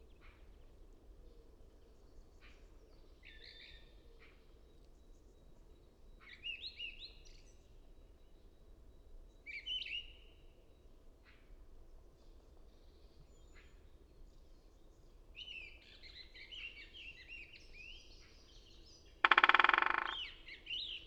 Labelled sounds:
Great Spotted Woodpecker (Dendrocopos major)
- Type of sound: drumming